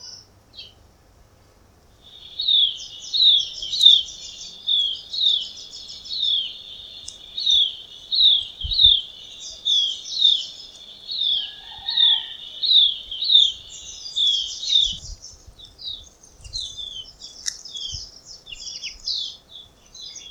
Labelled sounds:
Northern Yellow White-eye (Zosterops senegalensis)
- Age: adult
- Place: Gwarinpa (near Abuja), Abuja Municipal Area Council, Federal Capital Territory, Nigeria
- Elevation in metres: 480
- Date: 2020-11-24 16:30